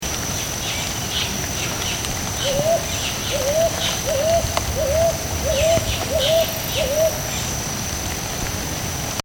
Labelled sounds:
Geelvink Fruit Dove (Ptilinopus speciosus)
- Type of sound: song
- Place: Sansundi, Biak, Papua, Indonesia
- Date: 1997-01-15 09:08